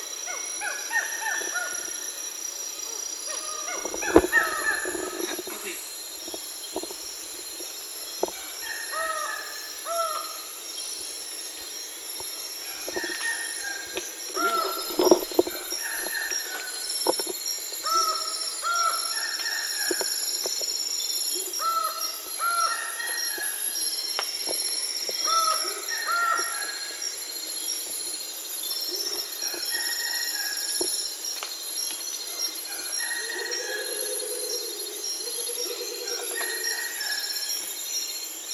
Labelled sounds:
Lined Forest Falcon (Micrastur gilvicollis)
- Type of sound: call